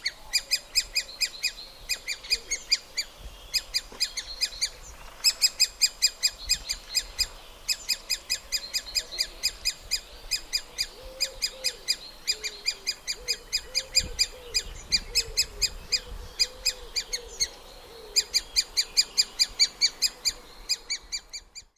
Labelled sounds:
Great Spotted Woodpecker (Dendrocopos major)
- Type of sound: begging call